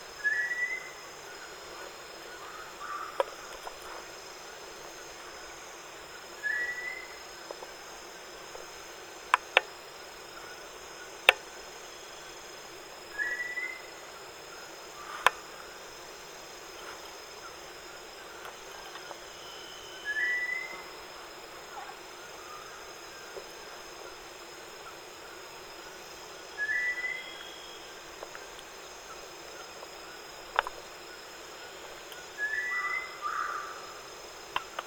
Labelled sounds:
Cinereous Tinamou (Crypturellus cinereus)
- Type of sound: call